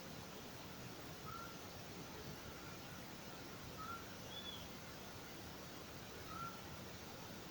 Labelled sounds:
Eurasian Scops Owl (Otus scops)
- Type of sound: call
- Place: Cuenca Alta del Manzanares (near Soto del Real), Madrid, Comunidad de Madrid, Spain
- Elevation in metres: 950
- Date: 2020-04-18 05:00
- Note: Grabación realizada durante la noche (NocMig) en urbanización con zonas ajardinadas y colindante con pastizales en localidad aledaña a la Sierra de Guadarrama. No se ha alterado el audio de forma significativa